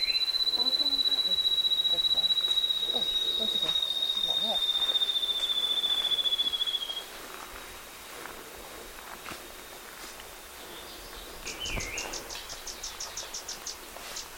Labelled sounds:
Yellow-bellied Bush Warbler (Horornis acanthizoides)